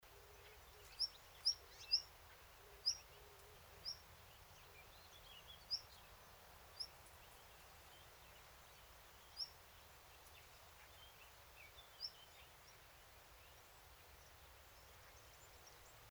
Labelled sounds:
Black Redstart (Phoenicurus ochruros)
- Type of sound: call
- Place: Alto Guadalquivir (near Villafranca de Córdoba), Córdoba, Andalucía, Spain
- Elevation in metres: 170
- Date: 2018-03-22